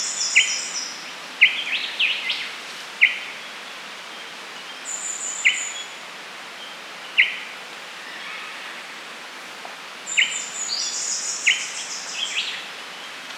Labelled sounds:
Common Cicadabird (Edolisoma tenuirostre)
- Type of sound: call, song
- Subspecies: tenuirostre
- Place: Koah, Queensland, Australia
- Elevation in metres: 420
- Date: 2013-11-14 09:30
- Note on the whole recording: Short calls at the start of this cut, with a single buzzy song towards the end